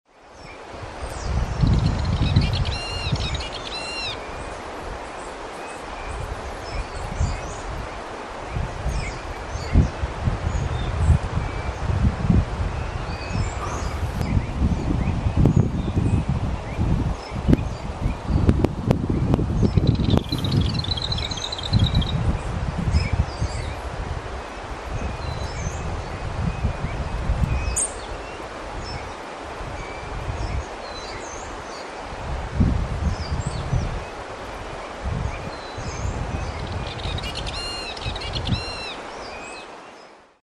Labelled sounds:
Scarlet-bellied Mountain Tanager (Anisognathus igniventris)
- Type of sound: call, song
- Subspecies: erythrotus
- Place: Parque Nacional Cayambe Coca - Laguna San Marcos, Ecuador
- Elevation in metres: 3500
- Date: 2012-08-16 06:30